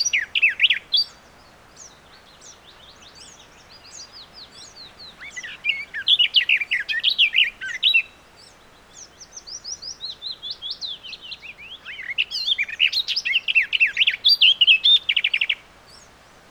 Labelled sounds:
Garden Warbler (Sylvia borin)